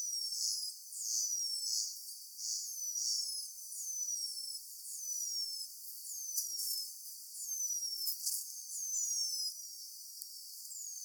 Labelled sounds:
Eurasian Penduline Tit (Remiz pendulinus)
- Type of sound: call